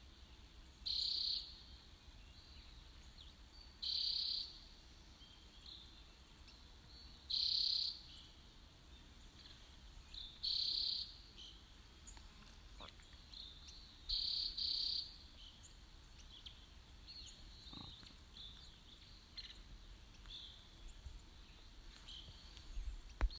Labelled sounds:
Spotted Towhee (Pipilo maculatus)
- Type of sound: song